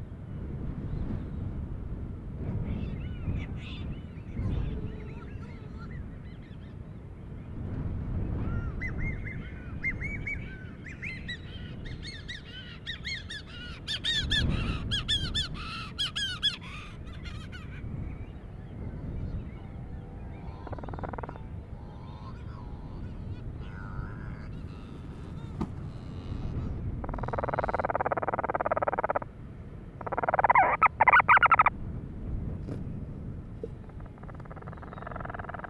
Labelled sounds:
Cape Verde Storm Petrel (Hydrobates jabejabe)
- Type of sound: song